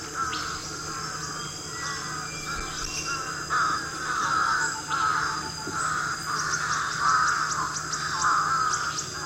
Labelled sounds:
Slender-billed Crow (Corvus enca)
- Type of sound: call
- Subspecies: compilator
- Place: Menanggol tributary, Lower Kinabatangan River, Sabah, Borneo, Malaysia
- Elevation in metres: 10
- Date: 2013-08-21 08:00